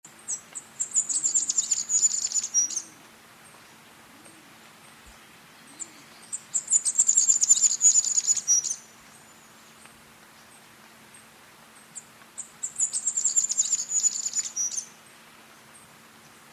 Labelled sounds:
Masked Flowerpiercer (Diglossa cyanea)
- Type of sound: song
- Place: RNA Loro Orejiamarillo, Jardín, Antioquia, Colombia
- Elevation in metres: 2850
- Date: 2007-06-22